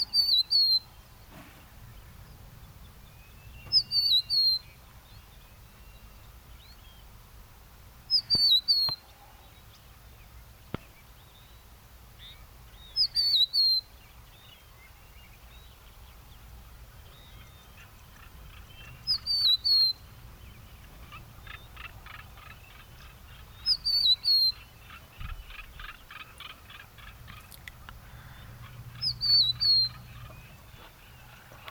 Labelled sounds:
Rufous-naped Lark (Mirafra africana)
- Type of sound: song